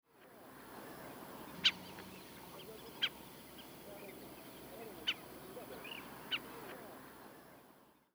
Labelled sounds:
Collared Pratincole (Glareola pratincola)
- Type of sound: call
- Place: Horolazim wetland, Khuzestan Province, Iran
- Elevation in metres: 0
- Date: 2017-04-14 07:10